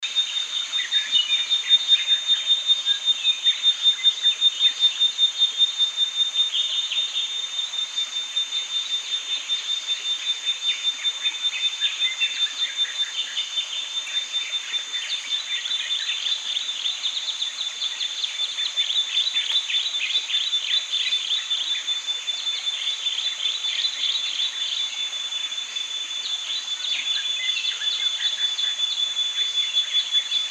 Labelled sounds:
Olive-green Camaroptera (Camaroptera chloronota)
- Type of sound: song
- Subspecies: toroensis
- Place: Rondo Retreat garden and nearby trail system, Kakamega Forest, Kakamega County, Kenya
- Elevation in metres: 1600
- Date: 2018-11-22 09:19